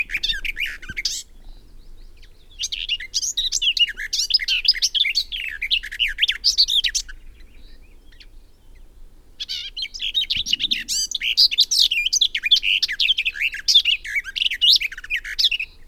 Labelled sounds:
Garden Warbler (Sylvia borin)
- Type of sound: song
- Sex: male
- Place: Ryedale District (near Helperthorpe), North Yorkshire, England, United Kingdom
- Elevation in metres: 80
- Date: 2011-05-26 06:39